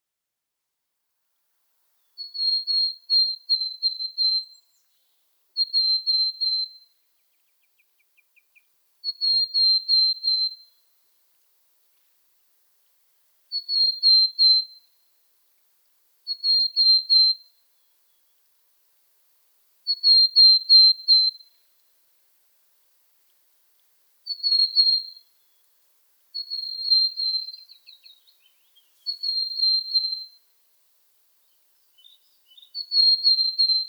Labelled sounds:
Willow Tit (Poecile montanus)
- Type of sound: call
- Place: Folldal, Hedmark, Norway
- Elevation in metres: 900
- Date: 2013-06-18 13:30